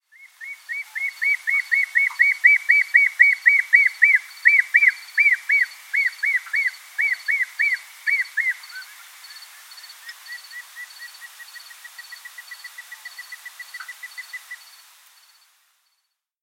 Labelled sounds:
Spotted Thick-knee (Burhinus capensis)
- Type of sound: call
- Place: Port Alfred, Western District, Eastern Cape, South Africa
- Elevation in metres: 0
- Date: 2018-08-23 19:36
- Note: Calling from a bush clearing after dark. Possibly a second bird calling further away